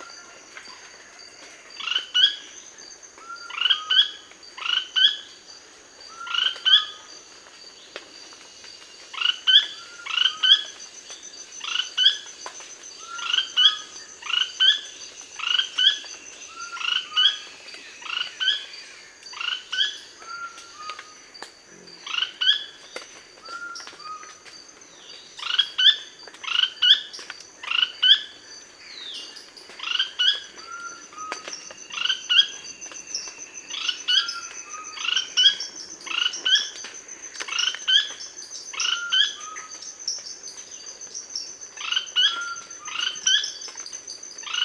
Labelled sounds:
Chestnut-throated Spinetail (Synallaxis cherriei)
- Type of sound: call